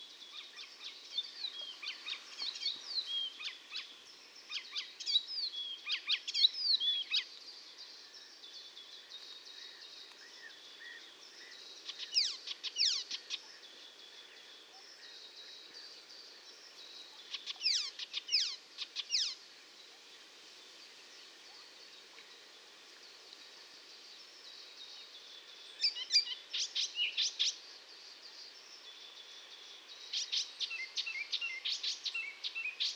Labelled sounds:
Icterine Warbler (Hippolais icterina)
- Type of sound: song
- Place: Tähtvere Parish, Tartu maakond, Estonia
- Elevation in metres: 30
- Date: 2020-07-04 22:00